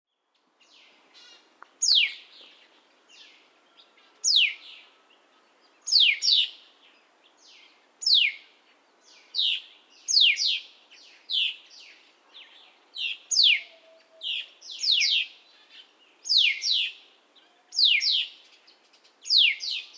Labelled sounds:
White-browed Laughingthrush (Pterorhinus sannio)
- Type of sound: call
- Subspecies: comis
- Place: Heilongtan Park, Lijiang, Yunnan, China
- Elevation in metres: 2400
- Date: 2021-07-09 07:30